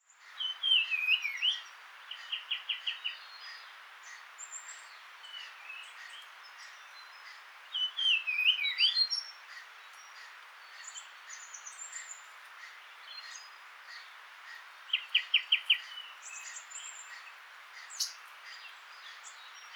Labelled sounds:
Brown-cheeked Fulvetta (Alcippe poioicephala)
- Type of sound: call, song
- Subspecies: alearis
- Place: Nam Kat Yorla Pa (waterfall road), Oudomxay, Laos
- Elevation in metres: 800
- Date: 2023-03-31 07:15